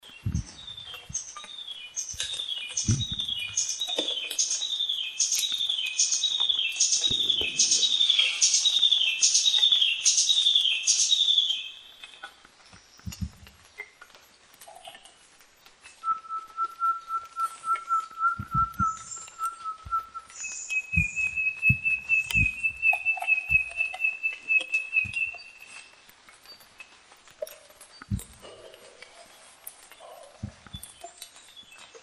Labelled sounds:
Spotted Jewel-babbler (Ptilorrhoa leucosticta)
- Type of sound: song
- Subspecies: leucosticta
- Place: Indonesia Arfak Mountain Trek, near Mokwan Village, Irian Jaya Barat, Papua, Indonesia
- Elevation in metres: 1900
- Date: 2008-08-20 10:45